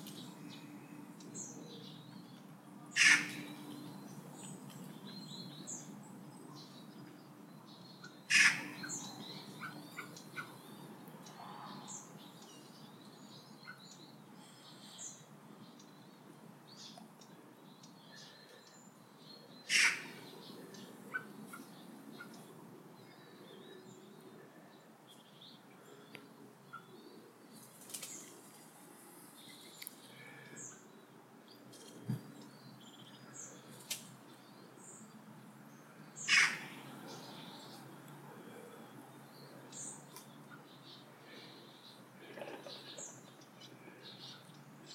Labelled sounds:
Spotted Flycatcher (Muscicapa striata)
- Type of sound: call